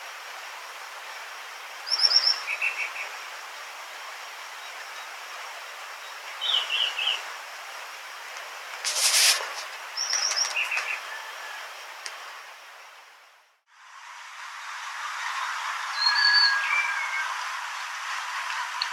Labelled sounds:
African Grey Flycatcher (Melaenornis microrhynchus)
- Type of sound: song